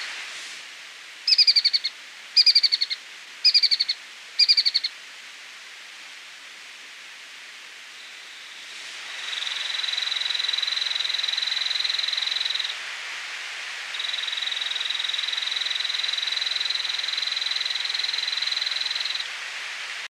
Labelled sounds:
Trilling Tapaculo (Scytalopus parvirostris)